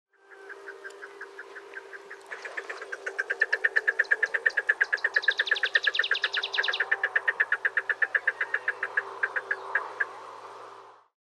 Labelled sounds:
White-browed Coucal (Centropus superciliosus)
- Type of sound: call
- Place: Chiengi area, Luapula province, Zambia
- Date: 2016-09-19 17:00